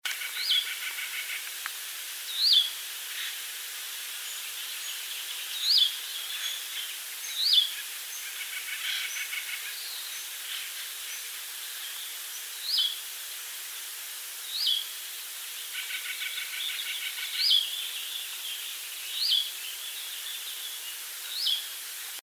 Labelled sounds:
Hutton's Vireo (Vireo huttoni)
- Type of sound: song
- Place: Portal, Cochise County, Arizona, United States
- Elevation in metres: 1500
- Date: 1990-07-04